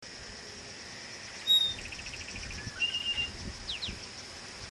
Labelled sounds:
Scarlet-headed Blackbird (Amblyramphus holosericeus)
- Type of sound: song
- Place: Bañado de los Indios, Rocha, Uruguay
- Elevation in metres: 00
- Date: 2007-02-17 18:15